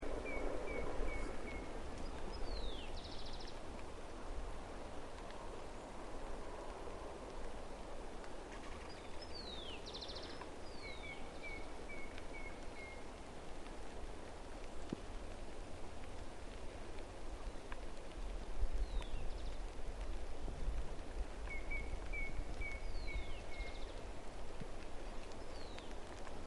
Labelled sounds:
Cajamarca Antpitta (Grallaria cajamarcae)
- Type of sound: song
- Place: Cruz Conga, Peru
- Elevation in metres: 3400
- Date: 2011-05-12 14:22
- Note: light rain beginning to fall during recording. bird responded readily to just one iteration of playback. This is the 'forested' area along the road